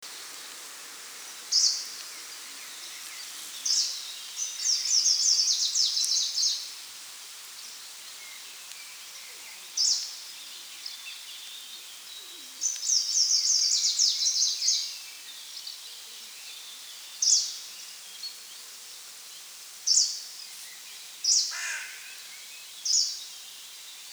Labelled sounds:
Greenish Warbler (Phylloscopus trochiloides)
- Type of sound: song
- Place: Hel, pucki, pomorskie, Poland
- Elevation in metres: 10
- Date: 2018-06-02 07:00